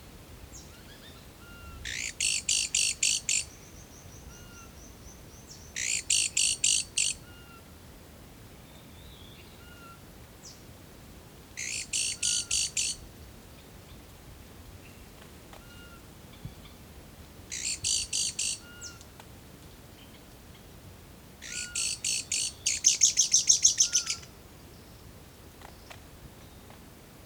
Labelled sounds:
Reiser's Tyrannulet (Phyllomyias reiseri)
- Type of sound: call, song
- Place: Poções, Bahia, Brazil
- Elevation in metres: 1000
- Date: 2017-08-12 10:56